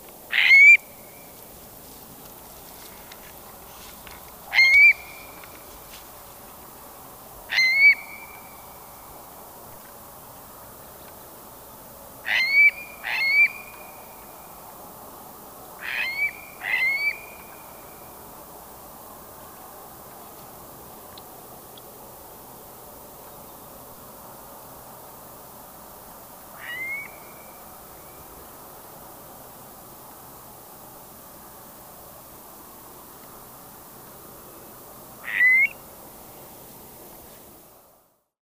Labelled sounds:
Long-billed Curlew (Numenius americanus)
- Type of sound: flight call